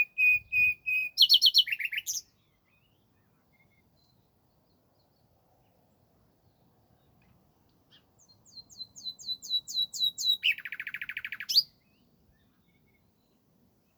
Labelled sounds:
Common Nightingale (Luscinia megarhynchos)
- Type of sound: song